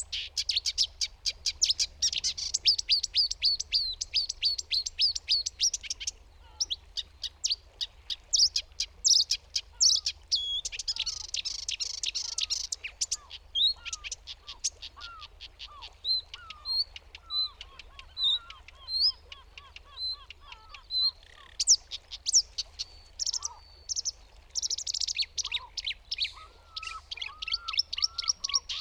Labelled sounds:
Marsh Warbler (Acrocephalus palustris)
- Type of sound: song